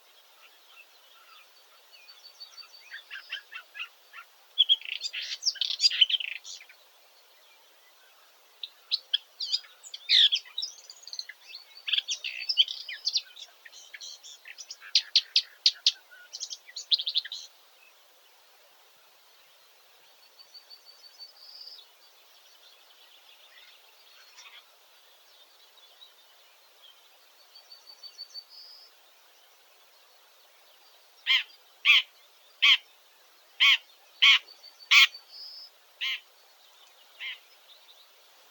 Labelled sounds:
Red-backed Shrike (Lanius collurio)